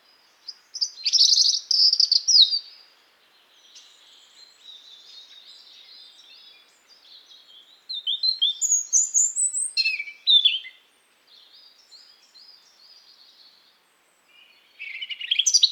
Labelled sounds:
European Robin (Erithacus rubecula)
- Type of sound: song